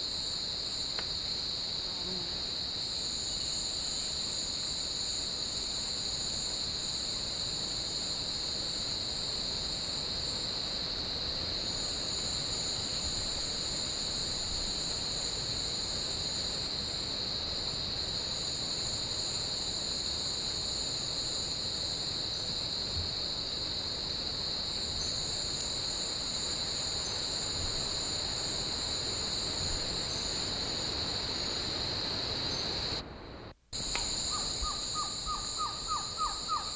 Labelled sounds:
Green-backed Trogon (Trogon viridis)